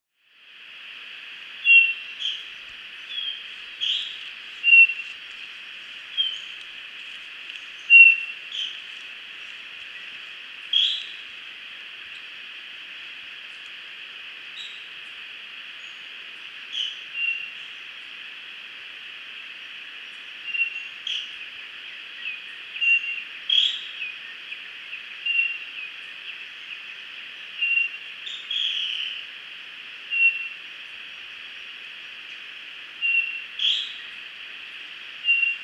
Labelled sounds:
Bronze-green Euphonia (Euphonia mesochrysa)
- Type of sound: call
- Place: Pozuzo area, Pasco, Peru
- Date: 2008-08-04 09:30
- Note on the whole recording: ID certainty 100%. (Archiv. tape 537 side A track 45 seq. A)